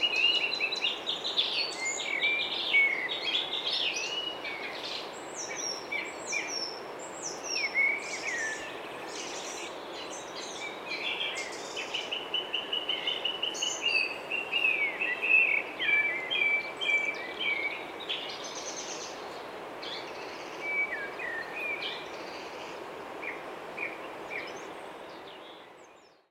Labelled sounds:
Song Thrush (Turdus philomelos)